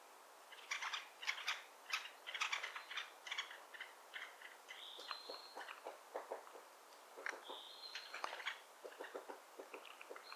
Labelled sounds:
White-backed Woodpecker (Dendrocopos leucotos)
- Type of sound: call
- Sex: female, male
- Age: adult
- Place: Bieszczadzki NP, Powiat bieszczadzki, Podkarpackie, Poland
- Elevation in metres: 700
- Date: 2020-04-26 10:15